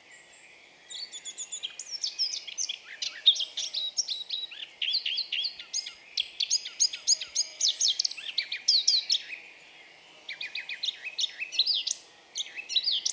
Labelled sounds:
Eurasian Blackcap (Sylvia atricapilla)